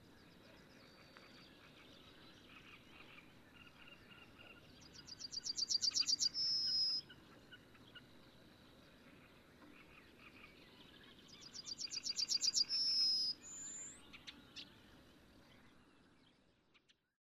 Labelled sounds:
Yellowhammer (Emberiza citrinella)
- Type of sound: song